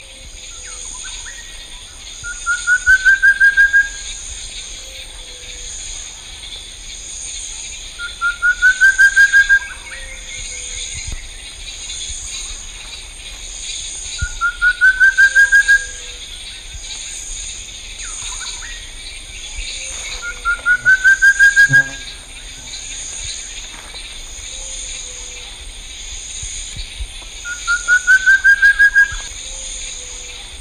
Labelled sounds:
Thicket Antpitta (Hylopezus dives)
- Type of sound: song
- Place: Darien Cana 600 -, Panama
- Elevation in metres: 1700
- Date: 1995-04-15